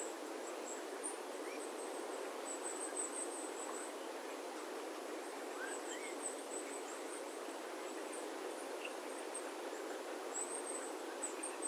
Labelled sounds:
Goldcrest (Regulus regulus)
- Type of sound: call